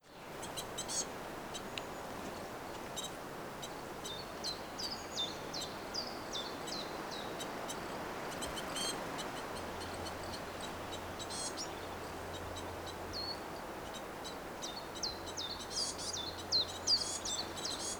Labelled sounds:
Coal Tit (Periparus ater)
- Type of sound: begging call, call
- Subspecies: ater
- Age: juvenile
- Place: Saint-Agnan-en-Vercors, Drôme, Rhône-Alpes, France
- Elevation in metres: 1500
- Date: 2015-06-19 16:00
- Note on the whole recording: A flying young fed by its parents